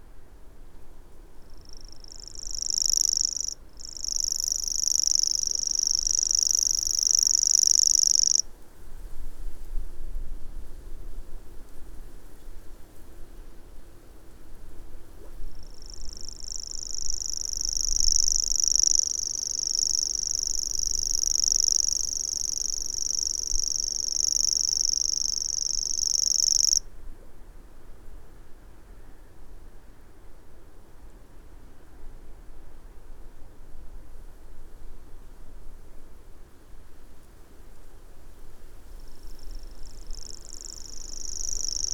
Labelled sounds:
Common Grasshopper Warbler (Locustella naevia)
- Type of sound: song